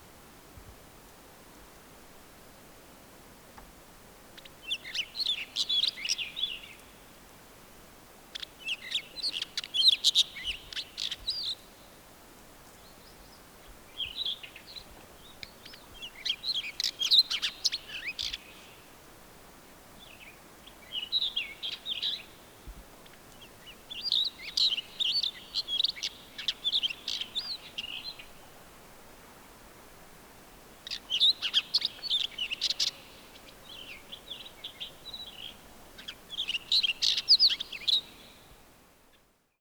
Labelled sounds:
Black Wheatear (Oenanthe leucura)
- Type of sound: song